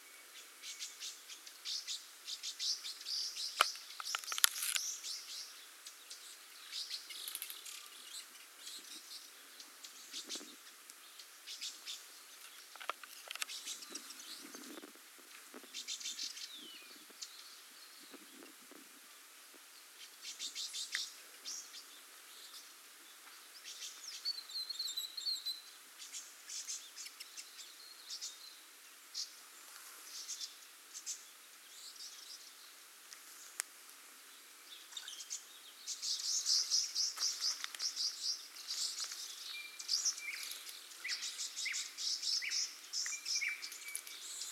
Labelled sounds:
Scarlet Robin (Petroica boodang)
- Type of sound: call
- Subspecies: leggii
- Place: Alonnah, Kingborough Council, Tasmania, Australia
- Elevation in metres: 0
- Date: 2023-04-13 09:00